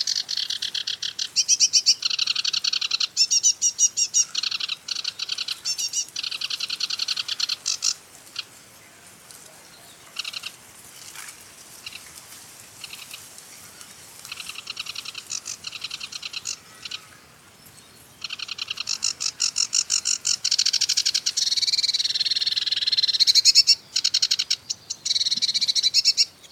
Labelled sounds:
Sedge Warbler (Acrocephalus schoenobaenus)
- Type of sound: song